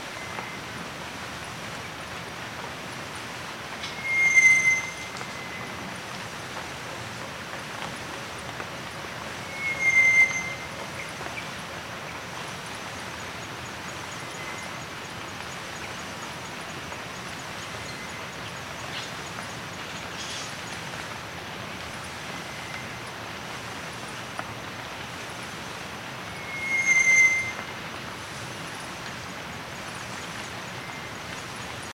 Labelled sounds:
Spangled Drongo (Dicrurus bracteatus)
- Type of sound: call